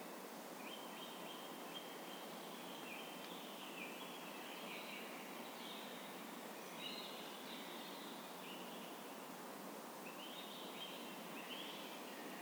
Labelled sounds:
Tawny Owl (Strix aluco)
- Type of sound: song